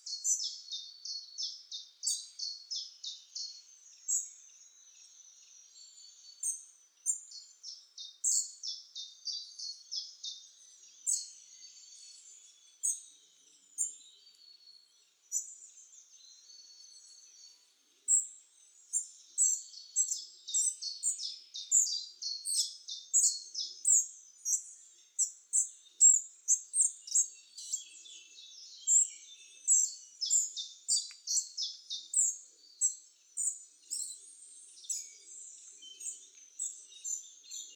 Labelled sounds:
Spotted Flycatcher (Muscicapa striata)
- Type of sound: song